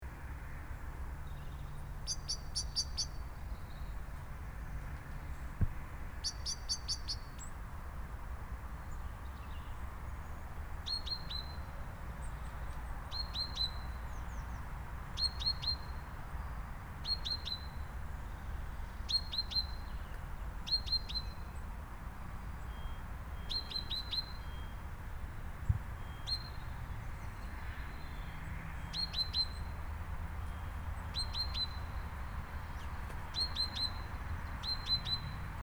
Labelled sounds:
Great Tit (Parus major)
- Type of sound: call
- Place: Great Britain, Rutland, England, United Kingdom
- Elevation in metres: 110
- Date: 2020-01-21 15:30
- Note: Calls from bird in hedgerow by canal